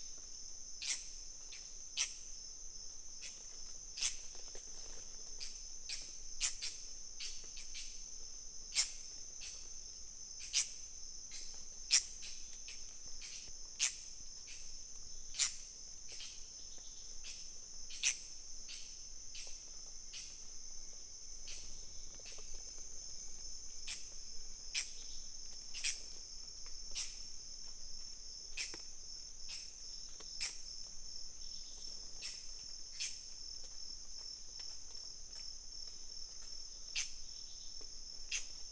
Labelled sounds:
Thrush-like Wren (Campylorhynchus turdinus)
- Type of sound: song